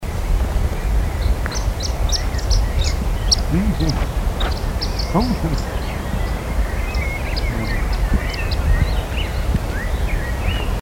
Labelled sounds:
Eurasian Woodcock (Scolopax rusticola)
- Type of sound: call
- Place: Hallands Väderö, Sweden
- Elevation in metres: 10
- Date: 2019-05-24 22:08
- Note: 2 birds in chase